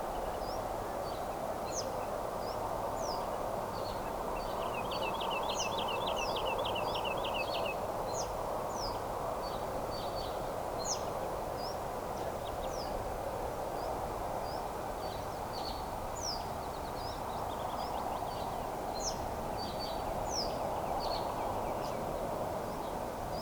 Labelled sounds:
Common Reed Bunting (Emberiza schoeniclus)
- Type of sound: song